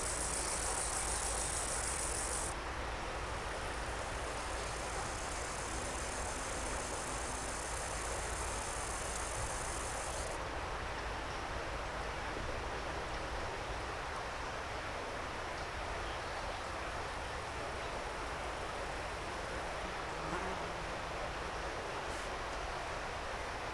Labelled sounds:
Rufous Grasshopper (Gomphocerippus rufus)
- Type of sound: calling song